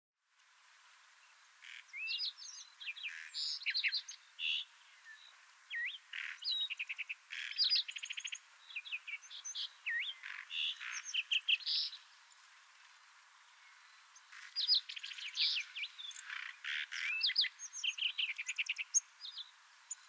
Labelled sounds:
Lark Sparrow (Chondestes grammacus)
- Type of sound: song
- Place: Poe Road, Salton Sea, Imperial County, California, United States
- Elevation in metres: -70
- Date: 2013-02-27 11:46